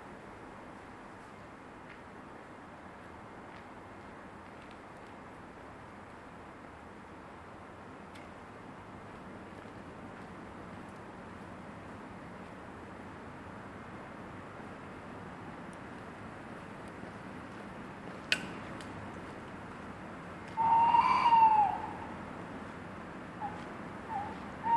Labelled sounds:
Tawny Owl (Strix aluco)